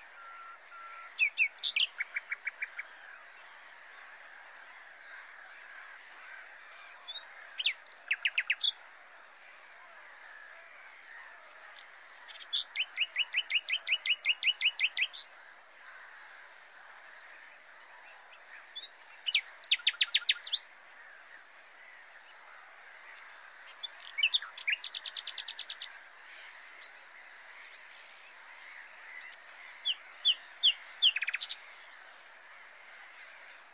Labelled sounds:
Common Nightingale (Luscinia megarhynchos)
- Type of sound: song